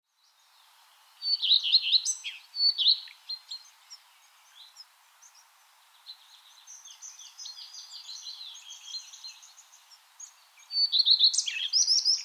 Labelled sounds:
Common Redstart (Phoenicurus phoenicurus)
- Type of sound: call, song
- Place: Meijendelse Berg, Meijendel, Wassenaar, ZH, Netherlands
- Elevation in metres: 8
- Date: 2011-04-11 7:30
- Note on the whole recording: Part of this session earlier uploaded as XC90359. Sometimes he moves farther away but he comes back, [52.127, 4.324 - ul140224]